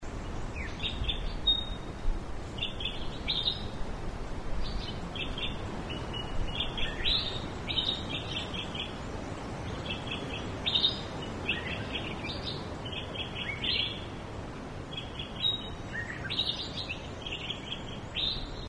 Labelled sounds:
Bar-throated Apalis (Apalis thoracica)
- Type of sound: call
- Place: Magoebaskloof, South Africa
- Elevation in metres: 950
- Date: 2009-09-10 13:40